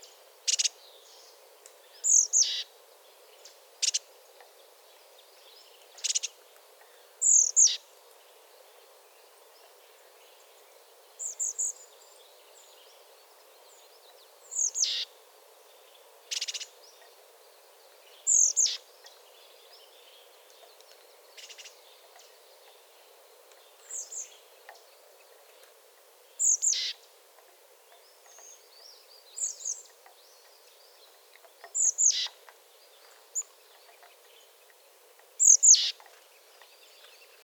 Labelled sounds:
Mexican Chickadee (Poecile sclateri)
- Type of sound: call